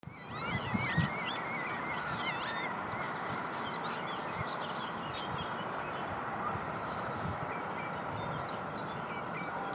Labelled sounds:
Northern Lapwing (Vanellus vanellus)
- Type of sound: song
- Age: adult
- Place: London Wetland Centre, Barnes, London, United Kingdom
- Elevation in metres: 70
- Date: 2021-04-24 08:36